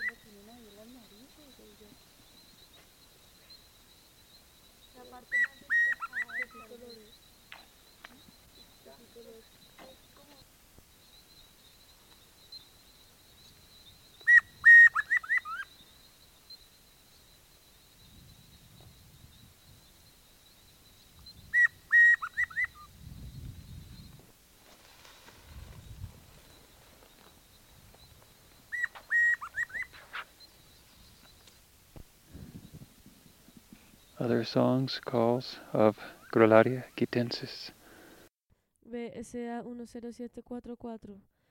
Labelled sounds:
Tawny Antpitta (Grallaria quitensis)